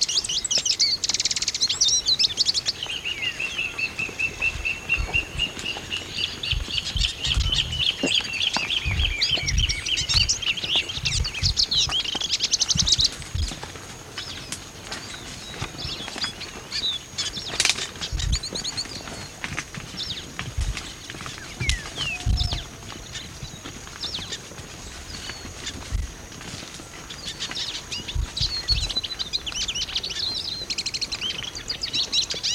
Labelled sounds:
Saffron Siskin (Spinus siemiradzkii)